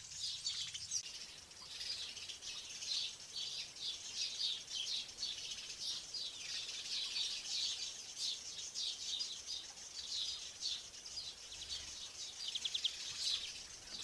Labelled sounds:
House Sparrow (Passer domesticus)